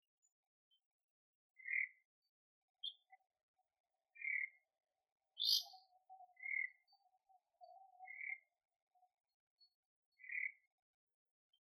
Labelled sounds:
Common Nightingale (Luscinia megarhynchos)
- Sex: male
- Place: Berlin, Berlin, Germany
- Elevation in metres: 40
- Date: 2013-04-24 20:30
- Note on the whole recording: Nightingale singing at dusk, perched on a branch near the Spree. The bird made a series of croaking sounds before beginning his song. This recording was filtered for street noise and wind